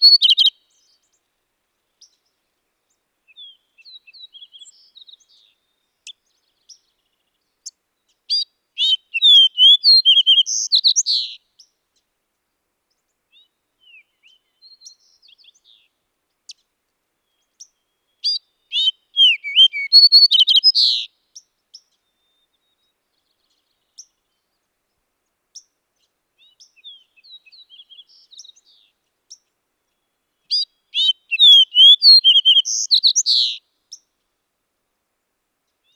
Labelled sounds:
Slate-colored Fox Sparrow (Passerella schistacea)